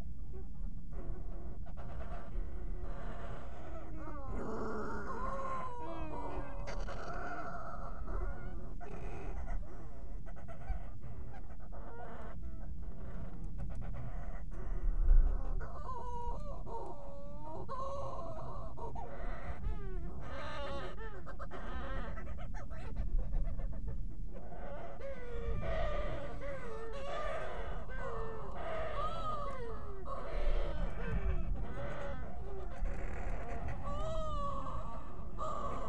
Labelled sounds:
Yelkouan Shearwater (Puffinus yelkouan)